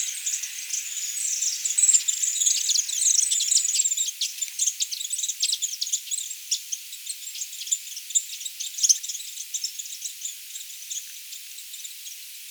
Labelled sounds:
Black-faced Warbler (Abroscopus schisticeps)
- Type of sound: alarm call, call
- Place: North slope Mandala Pass, India
- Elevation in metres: 2500
- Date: 2024-02-17 15:00